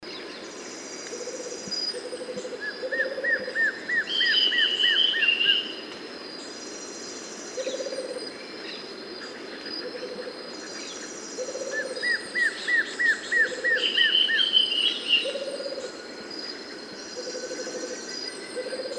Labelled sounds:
White-bearded Antshrike (Biatas nigropectus)
- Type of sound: call
- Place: Intervales State Park. Carmo road, Brazil
- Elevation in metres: 900
- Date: 2004-04-05 08:15
- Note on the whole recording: humid forest - different individual from that in XC80043